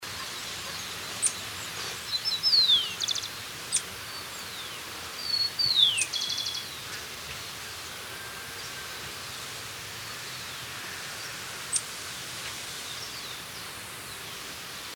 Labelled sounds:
Black-tailed Trainbearer (Lesbia victoriae)
- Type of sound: call
- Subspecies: victoriae
- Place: Pichincha: La Buena Esperanza, Tumbaco, Ecuador
- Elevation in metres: 2300
- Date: 1993-10-24